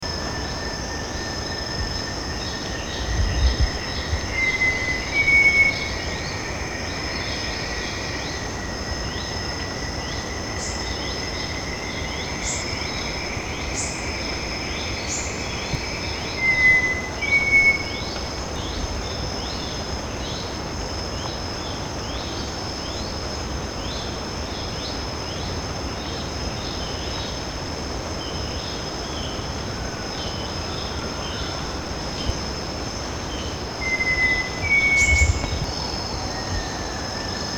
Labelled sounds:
Bornean Wren-Babbler (Ptilocichla leucogrammica)
- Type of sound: call, song
- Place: Borneo Rainforest Lodge, Danum Valley, Sabah, Borneo, Malaysia
- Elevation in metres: 150
- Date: 1996-12-24 08:30